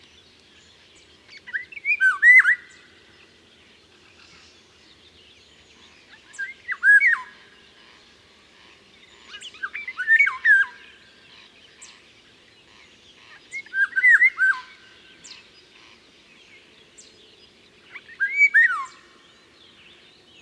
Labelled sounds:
Eurasian Golden Oriole (Oriolus oriolus)
- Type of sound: song
- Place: Penderi, Valles pagasts, Latvia
- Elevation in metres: 40
- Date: 2005-07-03 05:55